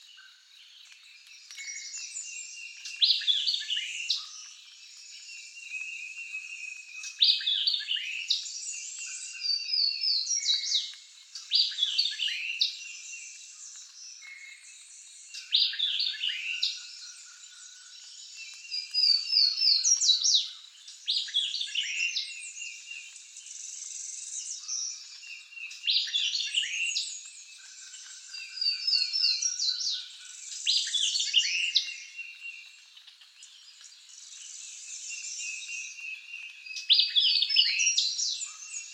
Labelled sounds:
White-eyed Vireo (Vireo griseus)
- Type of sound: dawn song